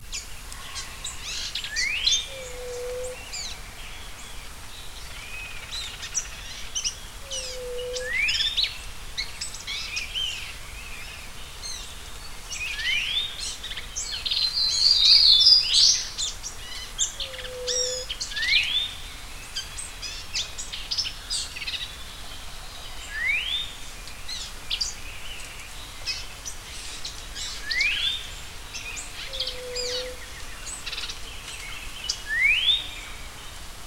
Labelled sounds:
Black-capped Vireo (Vireo atricapilla)
- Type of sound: song
- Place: Cerro de San Juan, Nayarit, Mexico
- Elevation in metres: 1000
- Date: 2002-04-06 10:30
- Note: ID certainty 90%. (Archiv. tape 147 side B track 21 seq. B)